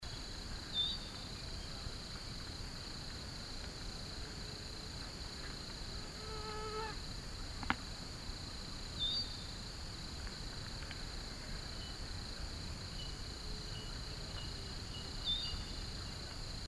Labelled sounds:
Brown-backed Solitaire (Myadestes occidentalis)
- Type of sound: call
- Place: Tamaulipas, Rancho del Cielo, Mexico
- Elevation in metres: 1100
- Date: 1989-08-14
- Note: Natural call of bird in humid oak cloud forest